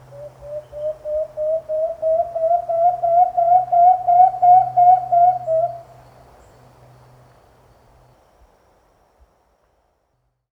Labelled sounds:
Plain-backed Antpitta (Grallaria haplonota)
- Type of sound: song